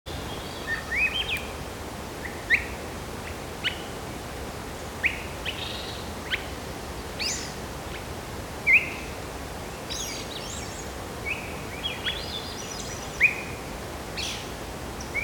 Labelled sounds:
Swainson's Thrush (Catharus ustulatus)
- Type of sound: call, duet, song
- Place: Tanner, King County, Washington, United States
- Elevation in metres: 360
- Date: 2022-07-24 08:13